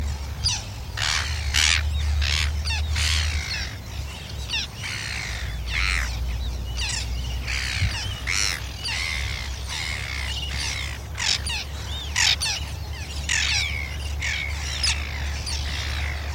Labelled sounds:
White-fronted Tern (Sterna striata)
- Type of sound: call
- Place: Kereta, Waikato, New Zealand
- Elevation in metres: 0
- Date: 2020-01-20 10:00